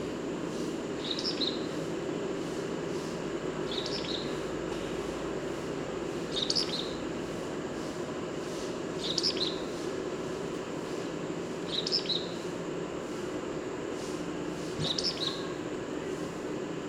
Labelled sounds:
Black Bulbul (Hypsipetes leucocephalus)